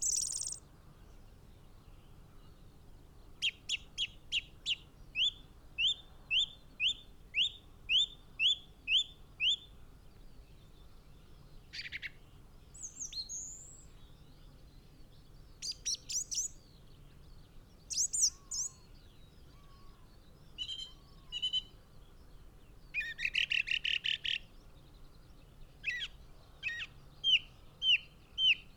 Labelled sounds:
Song Thrush (Turdus philomelos)
- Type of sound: song